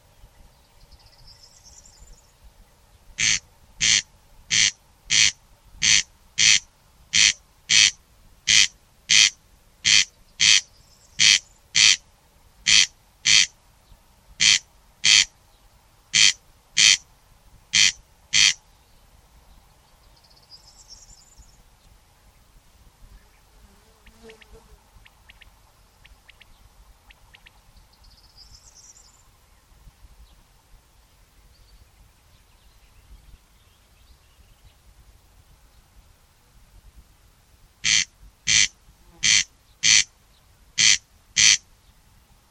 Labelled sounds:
Corn Crake (Crex crex)
- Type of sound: song